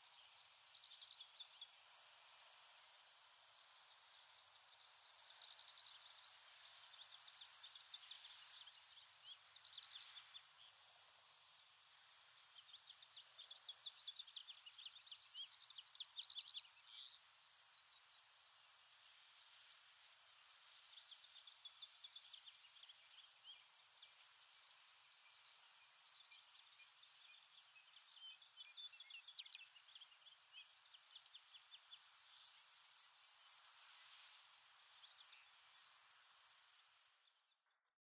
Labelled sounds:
Grasshopper Sparrow (Ammodramus savannarum)
- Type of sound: song